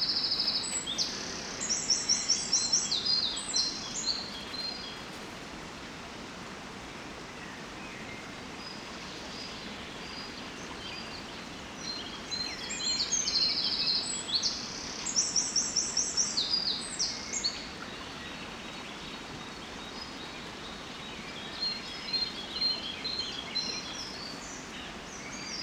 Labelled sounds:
Eurasian Wren (Troglodytes troglodytes)
- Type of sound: song